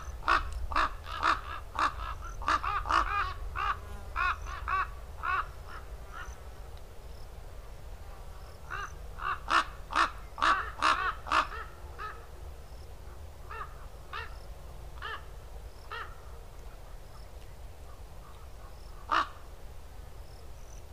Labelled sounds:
Northern Raven (Corvus corax)